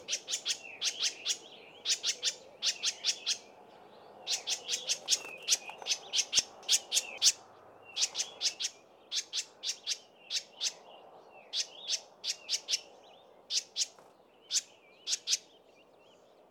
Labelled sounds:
Greater Double-collared Sunbird (Cinnyris afer)
- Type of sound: song
- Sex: male
- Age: adult
- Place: 12 Willeton Road (near Makhanda), Western District, Eastern Cape, South Africa
- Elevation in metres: 600
- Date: 2021-08-31 11:30
- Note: Bird seen singing at a nectar feeder in a garden in springtime